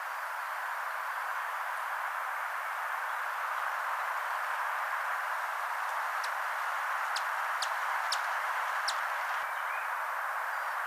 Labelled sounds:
Lucifer Sheartail (Calothorax lucifer)
- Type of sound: call